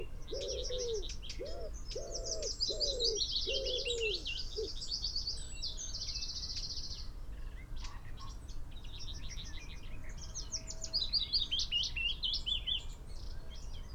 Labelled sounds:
Willow Warbler (Phylloscopus trochilus)
- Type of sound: song
- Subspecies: trochilus
- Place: Ryedale District, (near West Lutton), North Yorkshire, England, United Kingdom
- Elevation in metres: 100
- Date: 2020-04-23 06:37